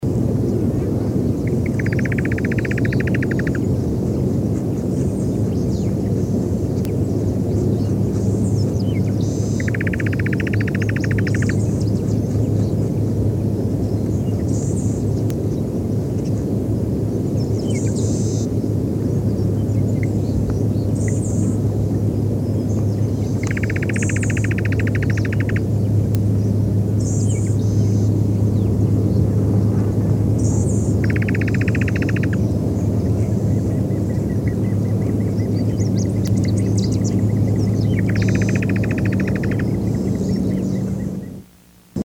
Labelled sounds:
Elegant Crescentchest (Melanopareia elegans)
- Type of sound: alarm call
- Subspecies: elegans
- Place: Guayas: 3 km E Pacoa Beach, Ecuador
- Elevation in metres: 10
- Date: 1998-01-03 07:56